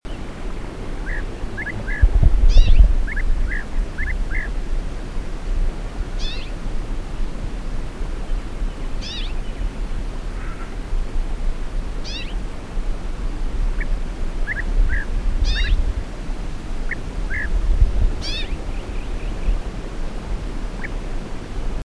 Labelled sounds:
European Bee-eater (Merops apiaster)
- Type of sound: flight call
- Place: near Dzhabagly village, southern Kazakhstan province, Kazakhstan
- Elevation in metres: 1200
- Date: 2008-05-28 12:00